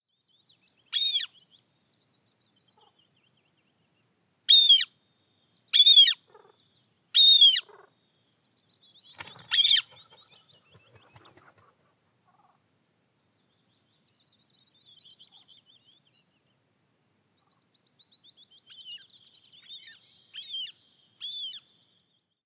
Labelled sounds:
Hen Harrier (Circus cyaneus)
- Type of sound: begging call
- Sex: female, male
- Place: Gransjön, Vilhelmina Municipality, Västerbotten County, Sweden
- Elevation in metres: 550
- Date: 2022-06-09 16:00
- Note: Female responding to overflying male, presumably for food deliverance. Unattended recording with concealed microphones. Actual site within larger area